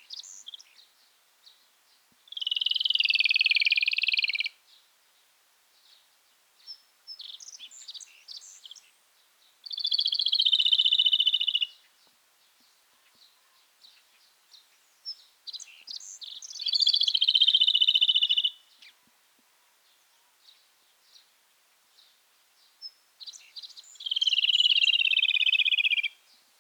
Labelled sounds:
Rufous-tailed Robin (Larvivora sibilans)
- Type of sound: song